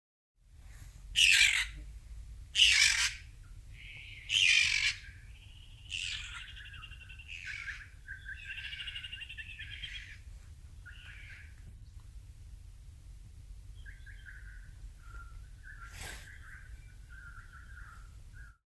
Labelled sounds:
New Zealand Kaka (Nestor meridionalis)
- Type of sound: flight call
- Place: Oban, Southland District, Southland, New Zealand
- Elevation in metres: 10
- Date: 2018-07-05 15:45
- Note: Flitting in the canopy, flying short distances. Urban environment